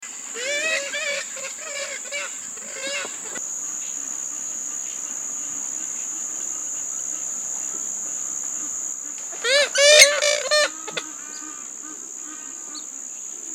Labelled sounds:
African Swamphen (Porphyrio madagascariensis)
- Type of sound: call, flight call
- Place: Lake Manyara National Park, road loop to lake, Babati, Arusha, Tanzania
- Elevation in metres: 950
- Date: 2017-11-01 08:00
- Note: calling high in swamp vegetation